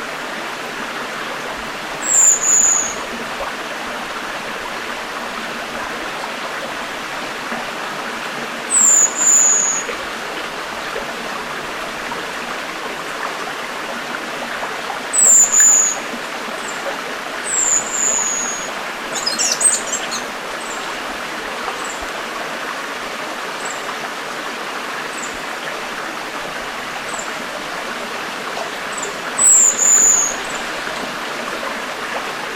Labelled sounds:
Sri Lanka Whistling Thrush (Myophonus blighi)